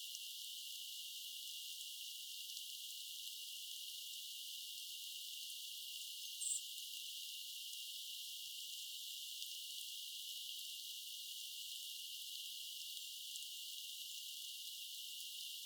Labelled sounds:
Common Blackbird (Turdus merula)
- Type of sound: flight call